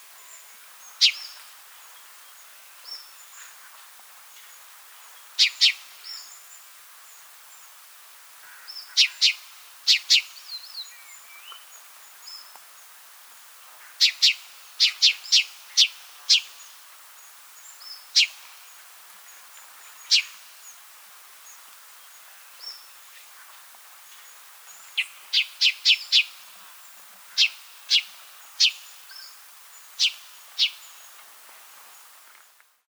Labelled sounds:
Rwenzori Double-collared Sunbird (Cinnyris stuhlmanni)